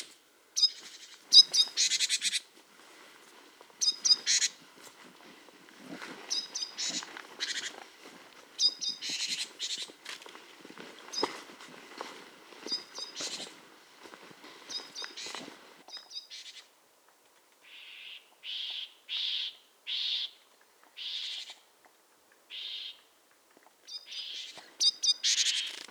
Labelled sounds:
Corsican Nuthatch (Sitta whiteheadi)